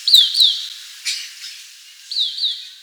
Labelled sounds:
Hooded Grosbeak (Hesperiphona abeillei)
- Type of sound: call
- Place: Cerro Pelón, Estado de México, Mexico
- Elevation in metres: 3000
- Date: 2019-02-22 13:30
- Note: wildtronics mono amplified DR 05 tascam